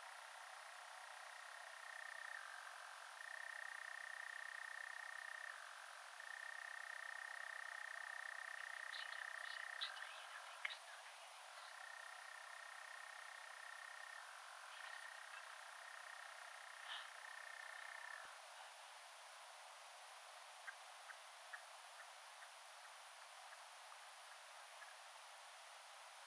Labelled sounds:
European Nightjar (Caprimulgus europaeus)